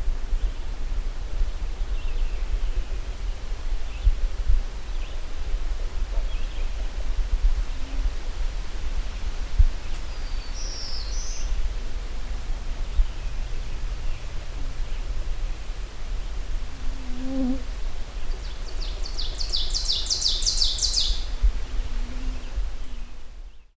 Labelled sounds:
Ovenbird (Seiurus aurocapilla)
- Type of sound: song